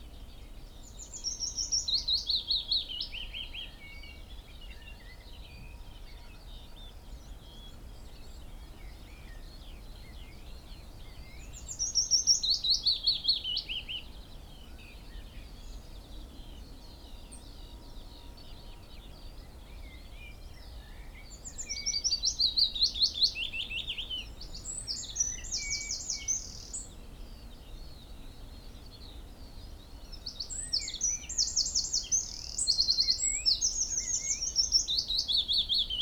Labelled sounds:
Willow Warbler (Phylloscopus trochilus)
- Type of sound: song